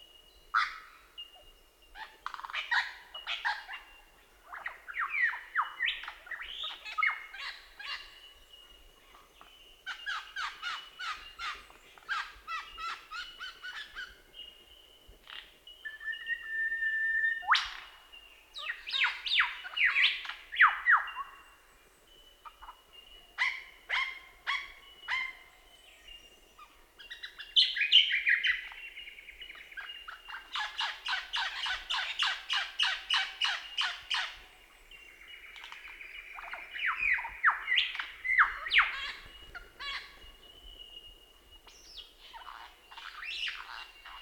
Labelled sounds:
Superb Lyrebird (Menura novaehollandiae)
- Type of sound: song